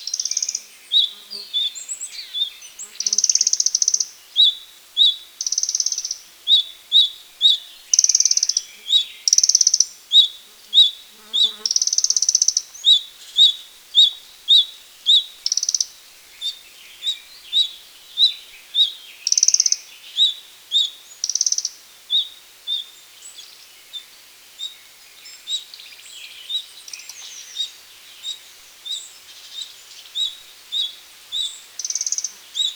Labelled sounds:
Red-breasted Flycatcher (Ficedula parva)
- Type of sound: call